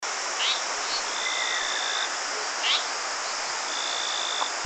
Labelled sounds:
Japanese Paradise Flycatcher (Terpsiphone atrocaudata)
- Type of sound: call
- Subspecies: illex
- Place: Wako-cho, Amami-shi, Kagoshima-ken, Japan
- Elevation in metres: 10
- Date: 2003-07-18 08:00